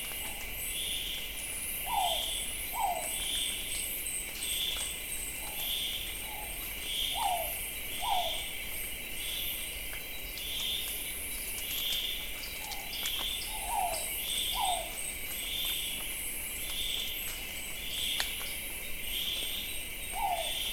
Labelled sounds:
Papuan Boobook (Ninox theomacha)
- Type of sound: song